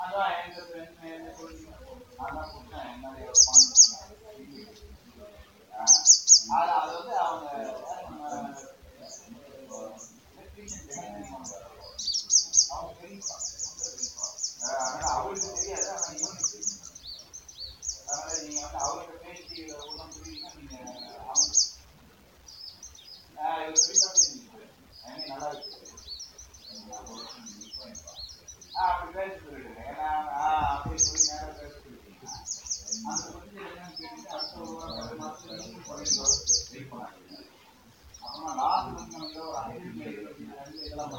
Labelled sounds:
Purple-rumped Sunbird (Leptocoma zeylonica)
- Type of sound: call, song
- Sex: female, male
- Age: adult
- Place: Bengaluru, Ramanagara, Karnataka, India
- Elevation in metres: 850
- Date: 2021-10-20 14:30